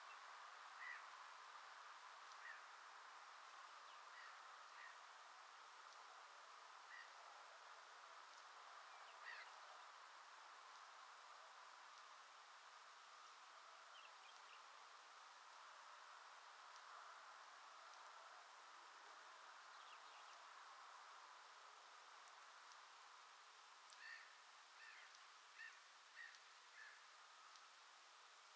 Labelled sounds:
Black-headed Gull (Chroicocephalus ridibundus)
- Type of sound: nocturnal flight call
- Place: Hov, Uppsala, Uppsala län, Sweden
- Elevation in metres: 30
- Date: 2017-05-18 03:01